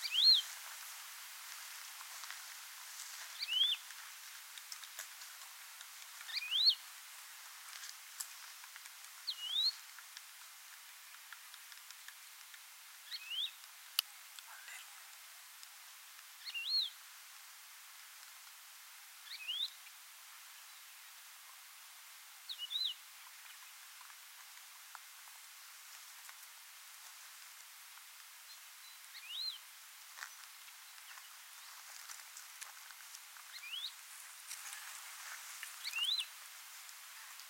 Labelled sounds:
Northern Grosbeak-Canary (Crithagra donaldsoni)
- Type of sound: call